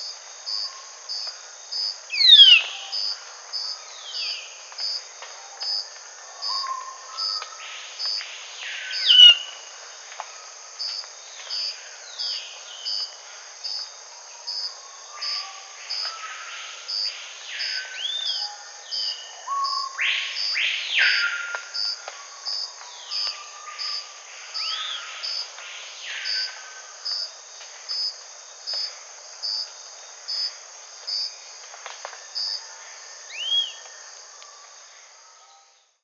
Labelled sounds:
Band-tailed Manakin (Pipra fasciicauda)